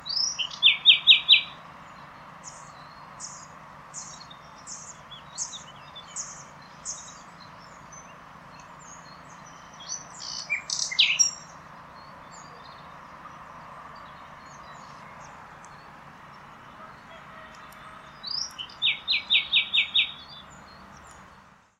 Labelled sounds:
Common Nightingale (Luscinia megarhynchos)
- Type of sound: song
- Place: Sítio de Cabanas, São Vicente, Braga, Braga, Portugal
- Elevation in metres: 150
- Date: 2024-04-30 13:44